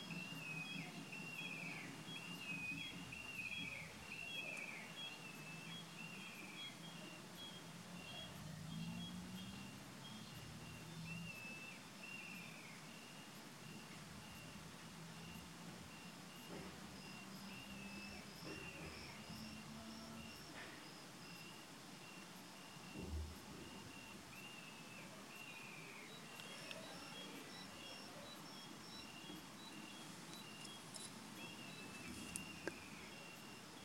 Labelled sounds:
Montane Nightjar (Caprimulgus poliocephalus)
- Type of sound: song